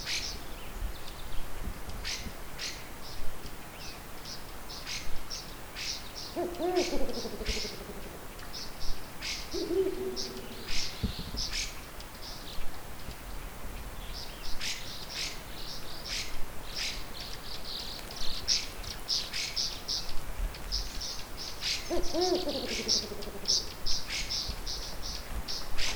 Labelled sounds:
Lesser Horned Owl (Bubo magellanicus)
- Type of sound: song